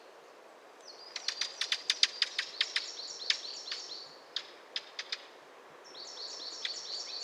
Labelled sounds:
Ring Ouzel (Turdus torquatus)
- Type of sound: alarm call
- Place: Bellefontaine, Jura, Bourgogne-Franche-Comté, France
- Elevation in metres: 1300
- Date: 2021-04-19 06:30